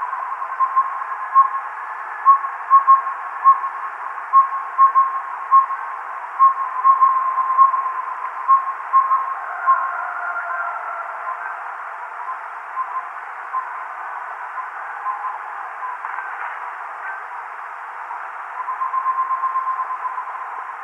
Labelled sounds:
Collared Owlet (Taenioptynx brodiei)
- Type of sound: song